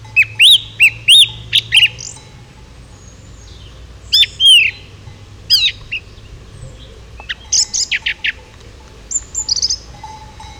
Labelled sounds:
Song Thrush (Turdus philomelos)
- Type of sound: song